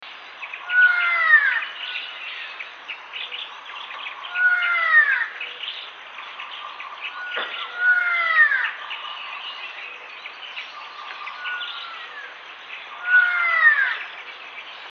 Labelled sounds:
Sickle-billed Vanga (Falculea palliata)
- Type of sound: Call
- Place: Ampijoroa Station, Ankarafonsika NP, Mahajanga Prov., Madagascar
- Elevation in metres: 120
- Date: 2010-11-22 5:05